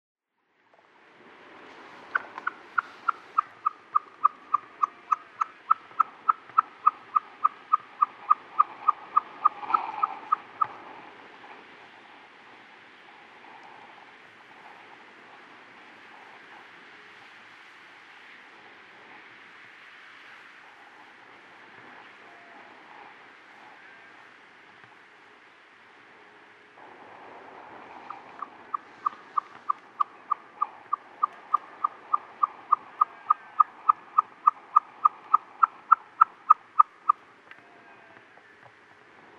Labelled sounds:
Least Seedsnipe (Thinocorus rumicivorus)
- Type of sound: song
- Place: Pali Aike road, San Gregorio region, XII región, Chile
- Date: 2018-12-12 15:00